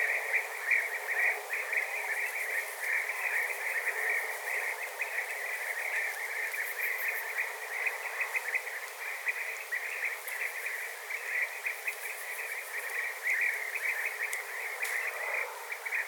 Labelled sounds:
European Bee-eater (Merops apiaster)
- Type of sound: flight call